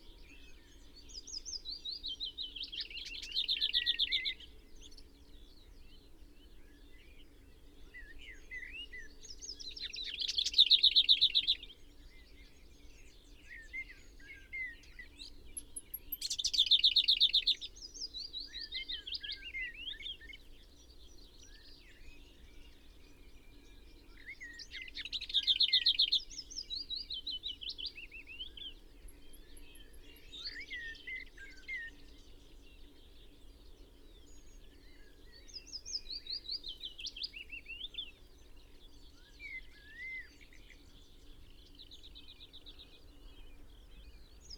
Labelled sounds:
Lesser Whitethroat (Curruca curruca)
- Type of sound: song